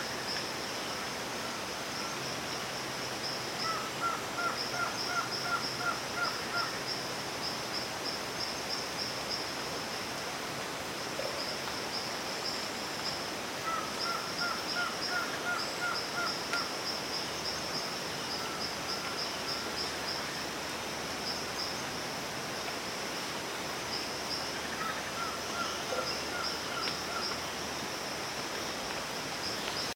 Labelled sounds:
White-shouldered Antshrike (Thamnophilus aethiops)
- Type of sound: song